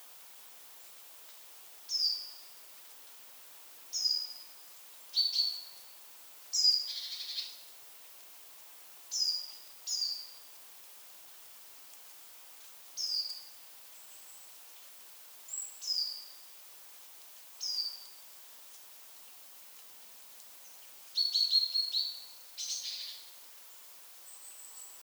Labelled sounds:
Great Tit (Parus major)